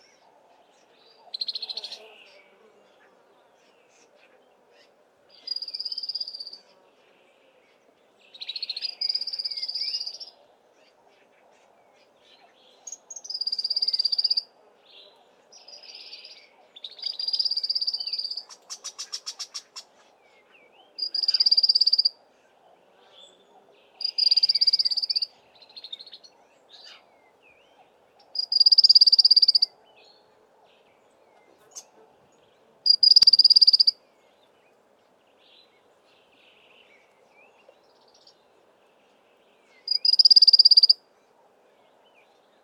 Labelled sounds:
African Firefinch (Lagonosticta rubricata)
- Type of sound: song